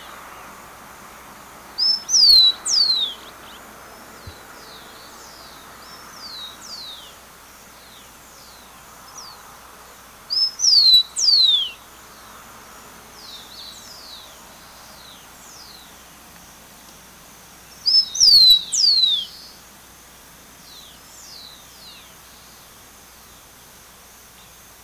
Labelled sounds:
Rufous-collared Sparrow (Zonotrichia capensis)
- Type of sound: song